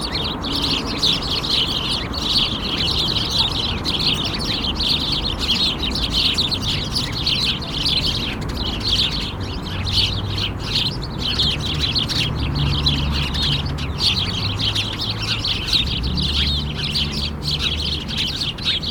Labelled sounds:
House Sparrow (Passer domesticus)
- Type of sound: choral singing